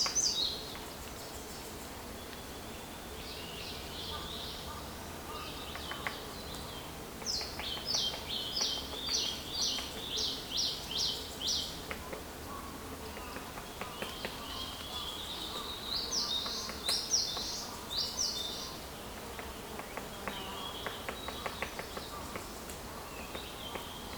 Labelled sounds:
Eastern Crowned Warbler (Phylloscopus coronatus)